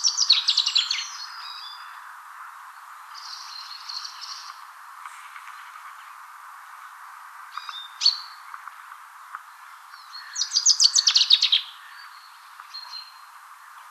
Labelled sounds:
Common Chaffinch (Fringilla coelebs)
- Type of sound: song